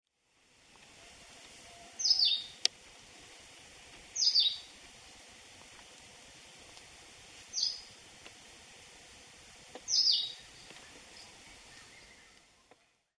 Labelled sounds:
Lesser Greenlet (Pachysylvia decurtata)
- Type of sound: call
- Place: Bosque de Cinquera, El Salvador
- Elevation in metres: 440
- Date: 2017-05-13 10:00